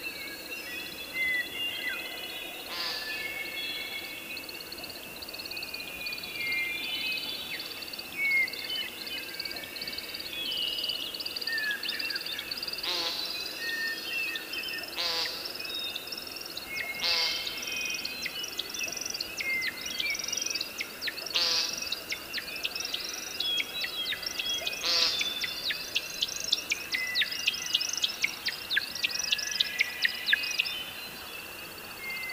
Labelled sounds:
American Woodcock (Scolopax minor)